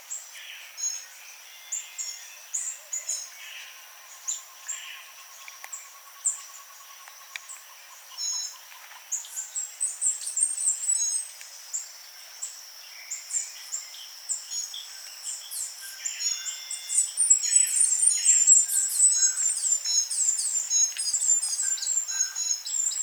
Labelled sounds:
Straw-backed Tanager (Stilpnia argyrofenges)